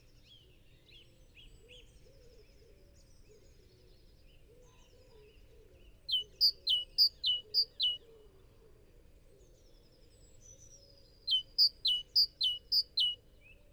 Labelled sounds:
Great Tit (Parus major)
- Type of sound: call